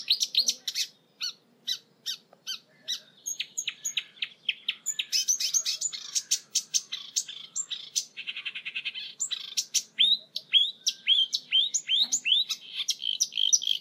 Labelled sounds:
Marsh Warbler (Acrocephalus palustris)
- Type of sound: song
- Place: Oder-Spree (near Storkow), Brandenburg, Germany
- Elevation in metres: 40
- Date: 2022-06-23 04:32